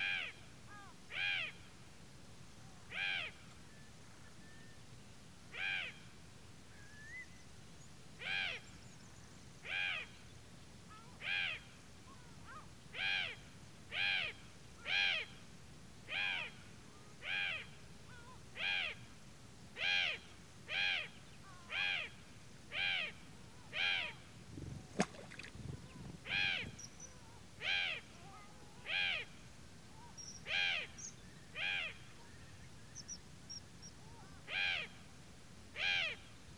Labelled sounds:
Northern Raven (Corvus corax)
- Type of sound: call